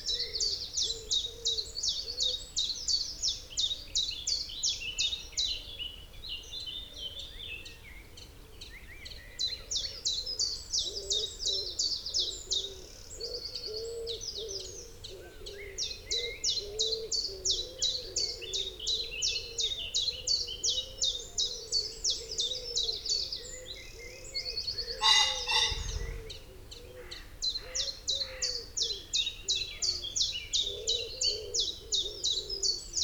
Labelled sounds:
Common Chiffchaff (Phylloscopus collybita)
- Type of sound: song